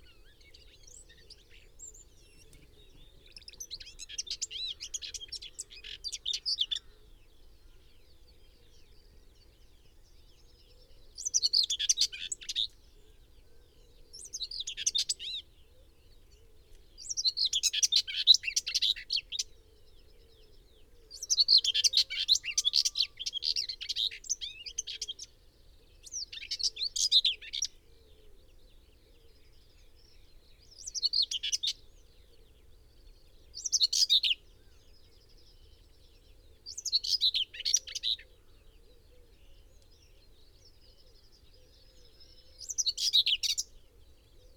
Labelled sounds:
Common Whitethroat (Curruca communis)
- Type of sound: song